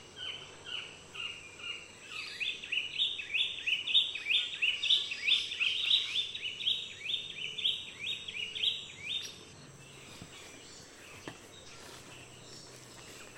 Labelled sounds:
Macleay's Honeyeater (Xanthotis macleayanus)
- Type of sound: duet, song
- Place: Mount Carbine, Mareeba Shire, Queensland, Australia
- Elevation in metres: 380
- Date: 2000-11-03 07:53
- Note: brief song, by 2